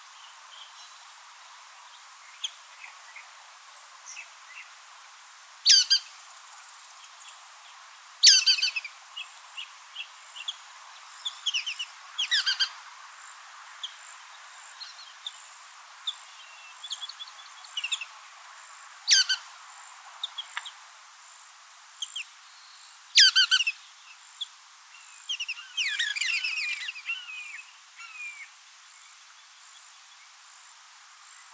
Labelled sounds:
Brown-headed Nuthatch (Sitta pusilla)
- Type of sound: call